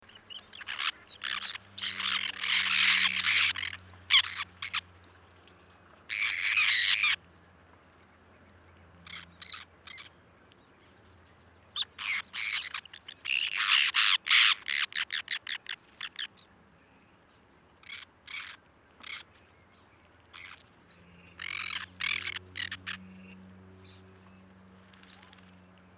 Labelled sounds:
Black Tern (Chlidonias niger)
- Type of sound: call
- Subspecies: surinamensis
- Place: Tule Lake National Wildlife Refuge, Siskiyou Co., California, United States
- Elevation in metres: 1200
- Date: 2013-07-18 07:30
- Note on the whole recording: natural vocalizations; calls from a large (~50 birds) flock perched on a small patch of exposed mud at the edge of a very full lake. These calls were given as birds squabbled among themselves, and most often when a bird would fly in and land among a cluster of birds already on the ground. In this cut the whole flock had flushed and was coming back to land in groups, with almost all the calls being given when a group would land, and almost none between